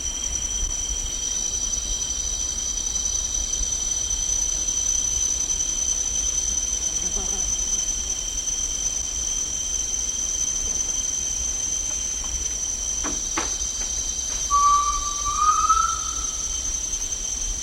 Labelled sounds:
Bornean Peacock-Pheasant (Polyplectron schleiermacheri)
- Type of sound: song